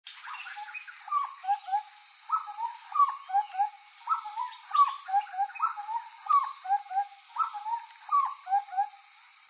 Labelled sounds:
Large Scimitar Babbler (Erythrogenys hypoleucos)
- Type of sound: song
- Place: Kaengkrachan National Park, Thailand
- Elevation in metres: 150
- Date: 2018-04-14 12:00